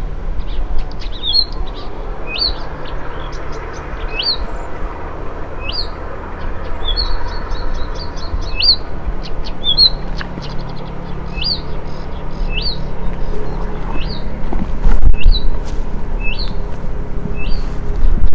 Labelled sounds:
Blyth's Reed Warbler (Acrocephalus dumetorum)
- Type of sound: song